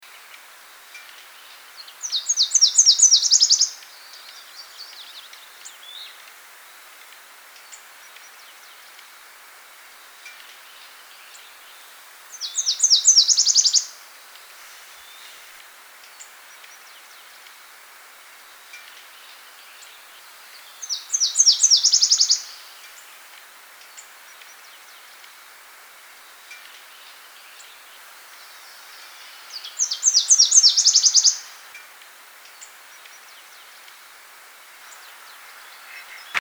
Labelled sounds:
Nashville Warbler (Leiothlypis ruficapilla)
- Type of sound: song
- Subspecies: ridgwayi
- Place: Mariposa Grove, Yosemite National Park, Mariposa, California, United States
- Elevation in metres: 2000
- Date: 2015-05-20 15:52